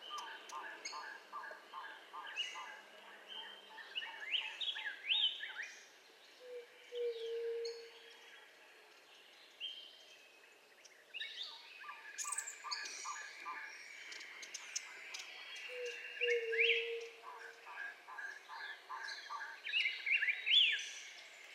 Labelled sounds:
Thick-billed Kingbird (Tyrannus crassirostris)
- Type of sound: call